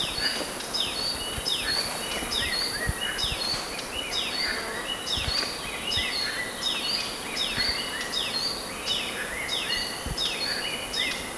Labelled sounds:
Rufous-winged Sunbird (Cinnyris rufipennis)
- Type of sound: call
- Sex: male
- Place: Vikongwa camp and general area, Ndundulu, Udzungwa Mts, Tanzania
- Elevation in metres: 1380
- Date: 2018-11-04 12:52
- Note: Volume increase applied using Audacity. Feeding on nectar in flowers in canopy of Bersama abyssinica